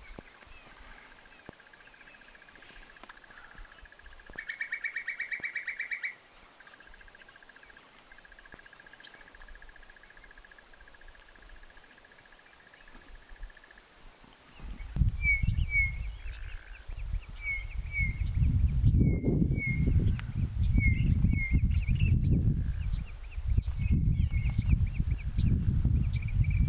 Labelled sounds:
Bokmakierie (Telophorus zeylonus)
- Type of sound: call